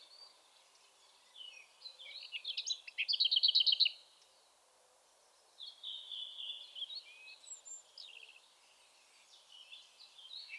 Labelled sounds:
Lesser Whitethroat (Curruca curruca)
- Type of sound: song